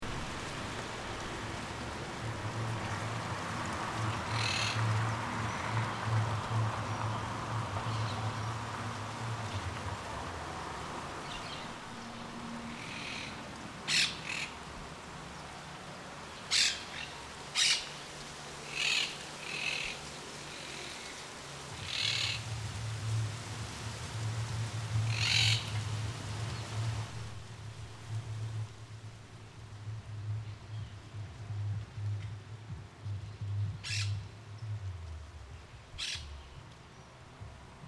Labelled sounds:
Monk Parakeet (Myiopsitta monachus)
- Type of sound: call
- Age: adult
- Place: Santa Helena, Paraná, Brazil
- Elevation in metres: 220
- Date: 2020-05-21 09:16